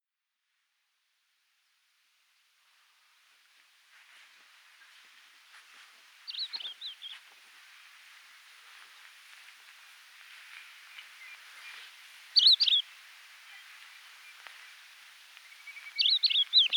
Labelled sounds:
Crested Lark (Galerida cristata)
- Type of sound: call, song
- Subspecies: senegallensis
- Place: Ille de Jata, Guinea-Bissau
- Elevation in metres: 0
- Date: 2020-01-19 08:40